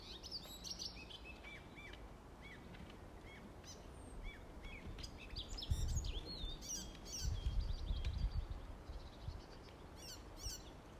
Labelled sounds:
Icterine Warbler (Hippolais icterina)
- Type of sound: imitation, song, mimicry/imitation
- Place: Новодарьино Ран Дп, Odintsovskiy rayon, Moskovskaya oblast', Russian Federation
- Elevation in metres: 190
- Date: 2020-05-10 14:00